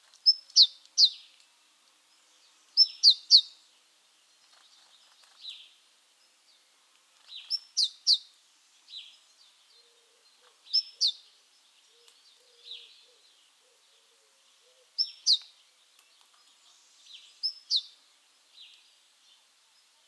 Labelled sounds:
Great Tit (Parus major)
- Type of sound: odd song, song
- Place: Port-Vendres, Pyrénées-Orientales, Occitanie, France
- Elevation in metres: 50
- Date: 2018-05-20 06:30